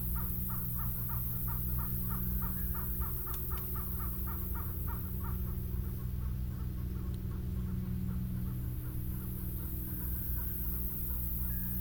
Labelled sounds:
Slaty-tailed Trogon (Trogon massena)
- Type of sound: song